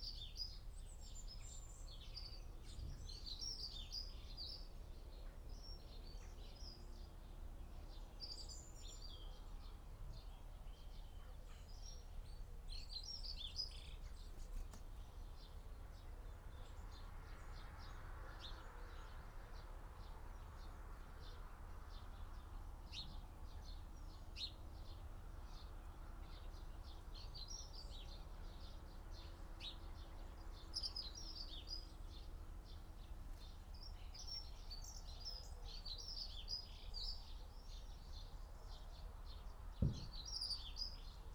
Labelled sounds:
Dunnock (Prunella modularis)